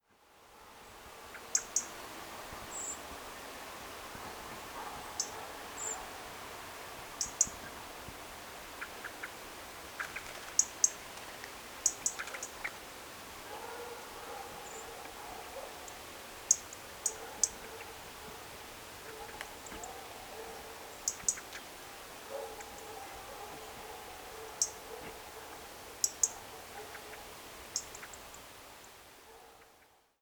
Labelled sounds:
European Robin (Erithacus rubecula)
- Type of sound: alarm call
- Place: Saint-Vallier, Charente, Nouvelle-Aquitaine, France
- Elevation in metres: 110
- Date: 2019-12-28 11:00